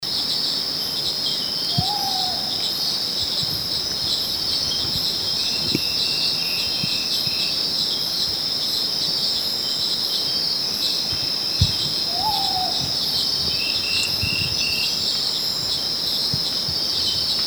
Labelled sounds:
Spectacled Owl (Pulsatrix perspicillata)
- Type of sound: call
- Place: Rio Caura south of Maripa, Bolivar, Venezuela
- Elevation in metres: 40
- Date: 2007-01-04 05:30